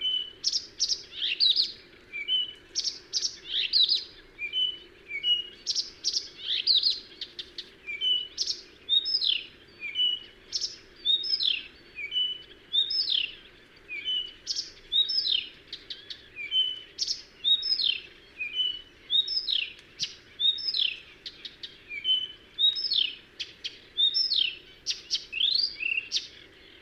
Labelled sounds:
Blyth's Reed Warbler (Acrocephalus dumetorum)
- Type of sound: song